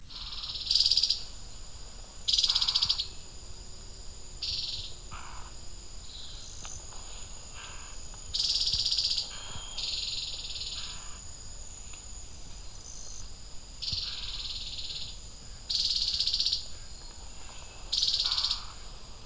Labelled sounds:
Grey-bellied Antbird (Ammonastes pelzelni)
- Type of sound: call
- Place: Moises trail, Sao Gabriel da Cachoeira, Amazonas, Brazil
- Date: 2006-07-23 08:30
- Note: ID certainty 100%. (Archiv. tape 393 side B track 24 seq. C)